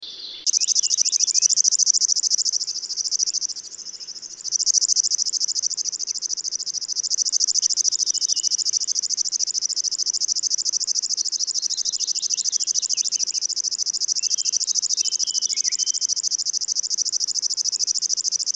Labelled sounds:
River Warbler (Locustella fluviatilis)
- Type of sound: song
- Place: Snipebro, Floda, Västergötland, Sweden
- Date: 2008-06-08
- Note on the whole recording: song at morning